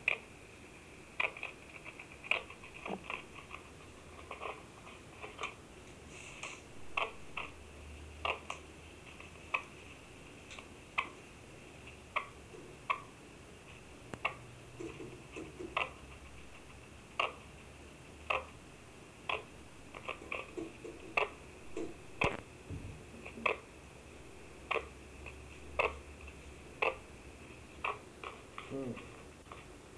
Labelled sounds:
Poecilimon inflatus